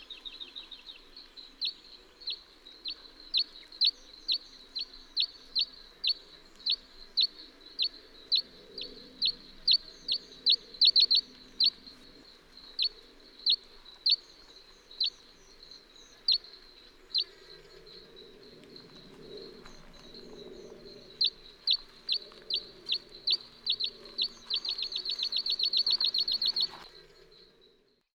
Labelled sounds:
Grey Emutail (Bradypterus seebohmi)
- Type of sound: song